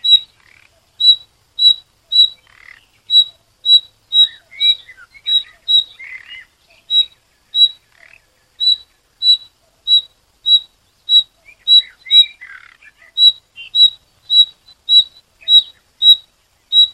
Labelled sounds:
Common Nightingale (Luscinia megarhynchos)
- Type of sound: call